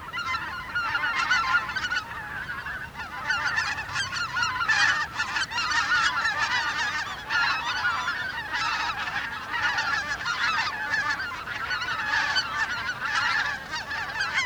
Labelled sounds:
Greater White-fronted Goose (Anser albifrons)
- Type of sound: flight call